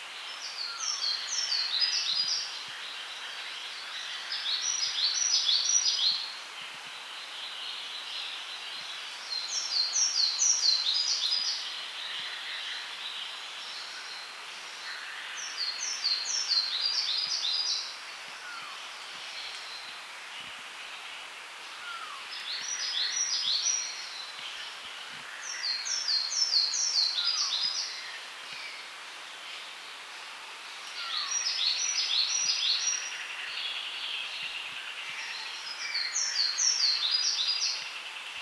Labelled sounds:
Yellow-throated Woodland Warbler (Phylloscopus ruficapilla)
- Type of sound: song